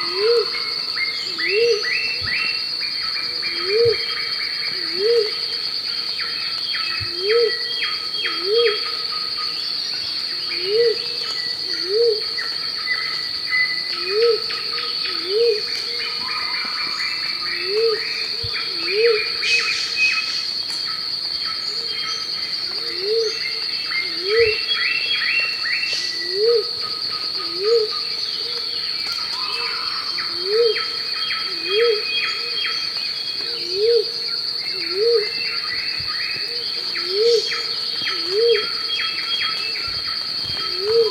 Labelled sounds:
Black-naped Fruit Dove (Ptilinopus melanospilus)
- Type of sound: song